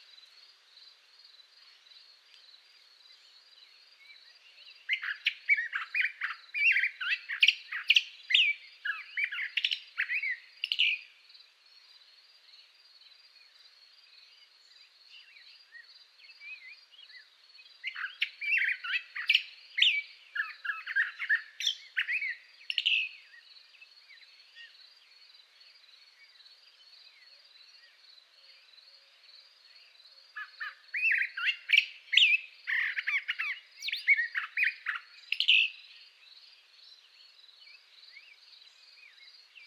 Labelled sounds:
Curve-billed Thrasher (Toxostoma curvirostre)
- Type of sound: song